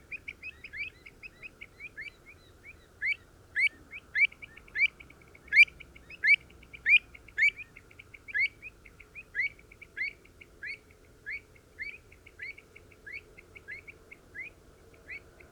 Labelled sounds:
Pied Avocet (Recurvirostra avosetta)
- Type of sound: call, flight call
- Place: Hyères, Var, Provence-Alpes-Côte d'Azur, France
- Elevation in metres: 0
- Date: 2020-04-02 08:30